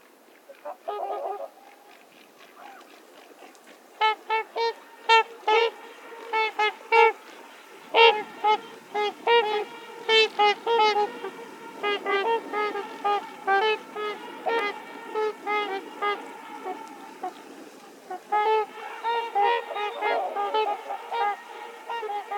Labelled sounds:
Trumpeter Swan (Cygnus buccinator)